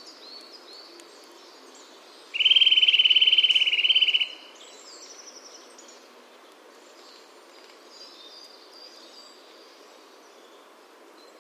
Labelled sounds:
Eurasian Nuthatch (Sitta europaea)
- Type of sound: song